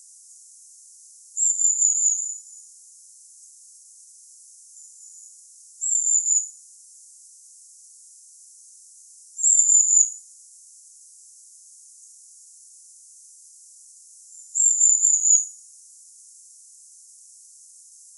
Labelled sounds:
Long-tailed Tit (Aegithalos caudatus)
- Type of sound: call